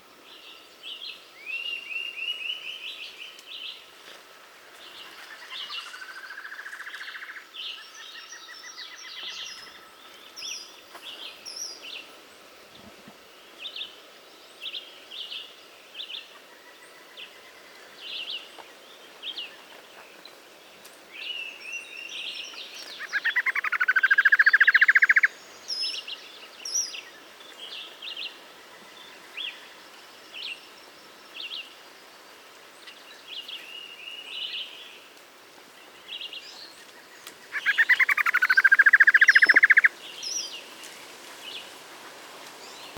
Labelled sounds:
Pectoral Antwren (Herpsilochmus pectoralis)
- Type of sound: song